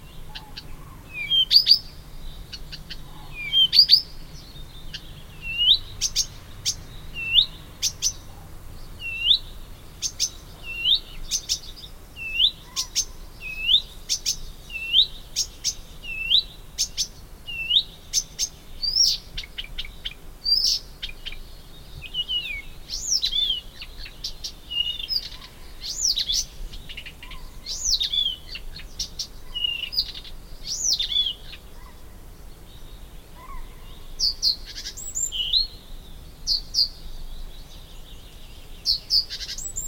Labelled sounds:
Blyth's Reed Warbler (Acrocephalus dumetorum)
- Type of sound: song